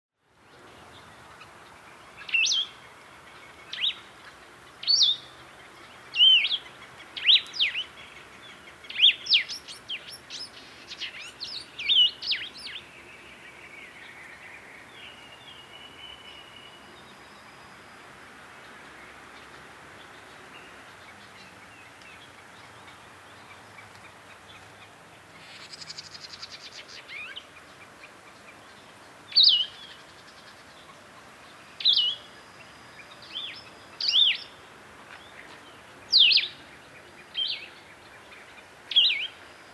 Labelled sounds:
Blue-headed Vireo (Vireo solitarius)
- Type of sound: call, song
- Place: Bentsen-Rio Grande SP, Texas, United States
- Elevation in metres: 40
- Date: 2012-04-11 10:32